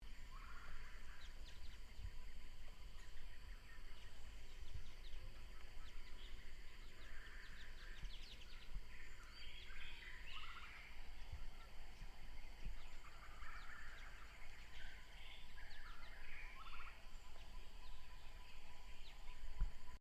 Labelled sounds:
Forest White-eye (Zosterops stenocricotus)
- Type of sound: call
- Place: BBPP Field Station, Moka, Bioko Sur, Equatorial Guinea
- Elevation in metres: 1400
- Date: 2013-11-20 15:00
- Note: Flock was foraging approximately two meters above the ground at the edge of Afromontane forest along a well-maintained trail. The birds were interacting and were frequently giving these contact calls. They were seen extremely well. Identified to ssp. by range and visuals